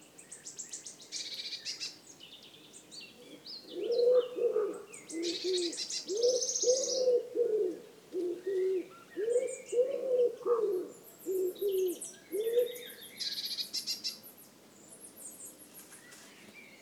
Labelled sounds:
Common Wood Pigeon (Columba palumbus)
- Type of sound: song